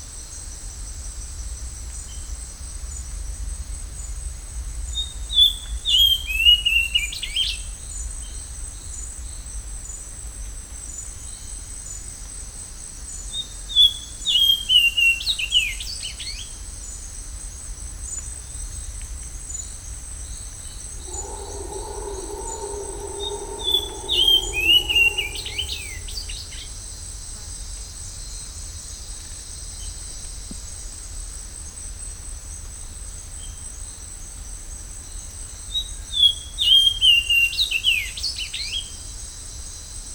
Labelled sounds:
Blue-black Grosbeak (Cyanoloxia cyanoides)